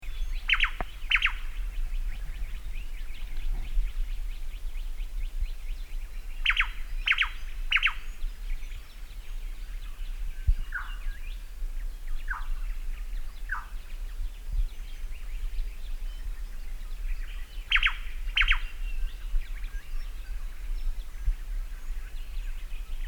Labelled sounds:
White-eared Honeyeater (Nesoptilotis leucotis)
- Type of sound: song
- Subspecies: leucotis
- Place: Mogo Creek, Yengo National Park, New South Wales, Australia
- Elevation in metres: 240
- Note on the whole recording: Presumed male singing, female alarming--based only on body size